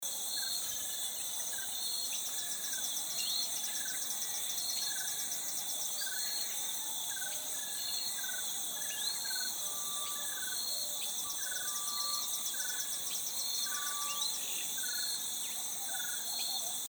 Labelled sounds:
Yellow-fronted Tinkerbird (Pogoniulus chrysoconus)
- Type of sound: call
- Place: Niokolo Koba National Park, Senegal
- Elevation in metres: 30
- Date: 2017-11-17 15:30
- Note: Can anyone confirm if this is a Greater Honeyguide call?